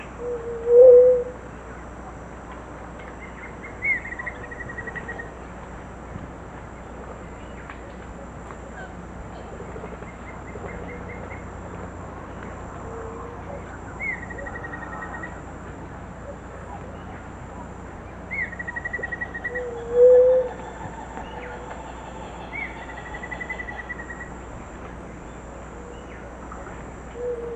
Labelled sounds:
Grey-fronted Dove (Leptotila rufaxilla)
- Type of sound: song
- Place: Finca La Bretaña, Vereda Guaracuara, San Luis de Palenque, Casanare, Colombia
- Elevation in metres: 190
- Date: 2012-07-06 09:00
- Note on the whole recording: Bosque de galeria.Reference:OHMJPLAB220